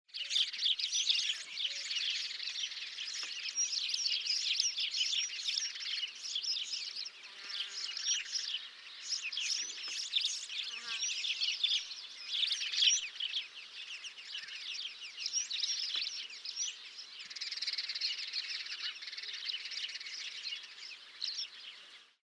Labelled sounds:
Spanish Sparrow (Passer hispaniolensis)
- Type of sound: call
- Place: São João Baptista, Castelo de Vide, Portalegre, Portugal
- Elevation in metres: 320
- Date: 2018-05-07 12:00